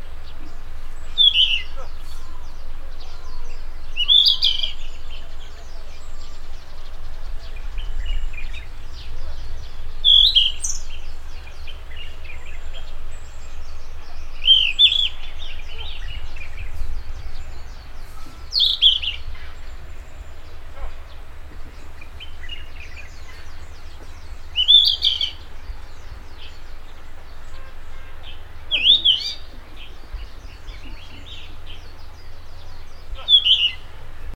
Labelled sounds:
Yellow-rumped Flycatcher (Ficedula zanthopygia)